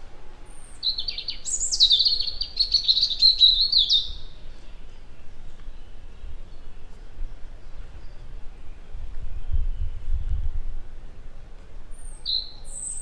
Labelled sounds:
European Robin (Erithacus rubecula)
- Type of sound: song